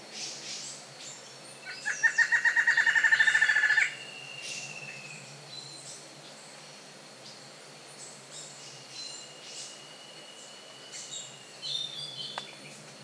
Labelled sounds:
Chestnut-backed Antshrike (Thamnophilus palliatus)
- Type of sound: song
- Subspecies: vestitus
- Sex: male
- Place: RPPN Serra Bonita, Camacan-BA, Bahia, Brazil
- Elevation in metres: 800
- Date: 2021-07-07 11:00